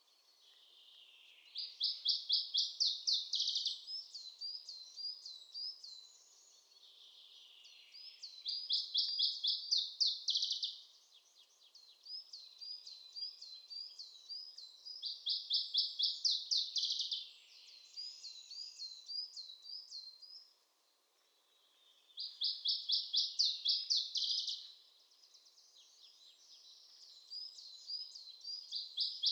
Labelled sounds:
Iberian Chiffchaff (Phylloscopus ibericus)
- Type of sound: song